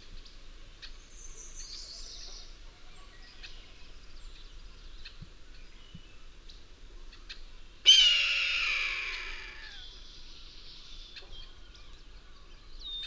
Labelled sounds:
Red-tailed Hawk (Buteo jamaicensis)